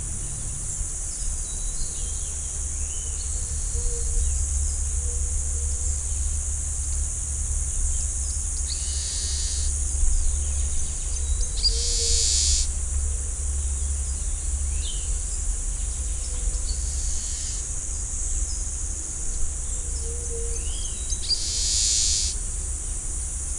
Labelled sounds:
Red-breasted Blackbird (Leistes militaris)
- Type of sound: song